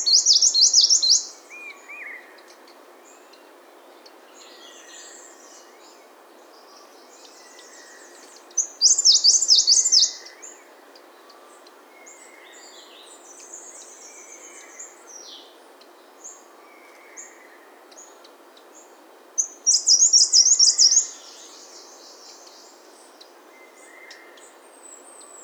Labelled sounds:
Blyth's Leaf Warbler (Phylloscopus reguloides)
- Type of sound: song